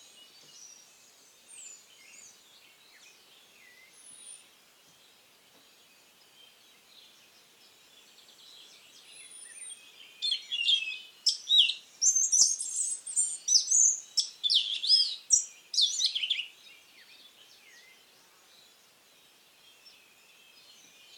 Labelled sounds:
Andean Slaty Thrush (Turdus nigriceps)
- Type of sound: call